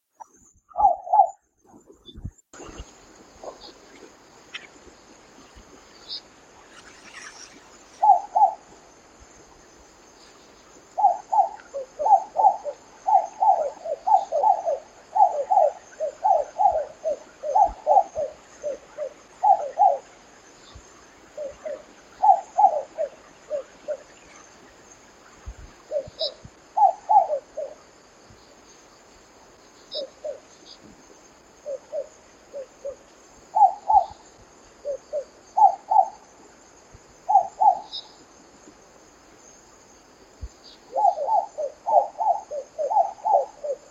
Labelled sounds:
Timor Boobook (Ninox fusca)
- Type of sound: song
- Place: Melihara, at Los Palos, East Timor
- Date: 2005-05-14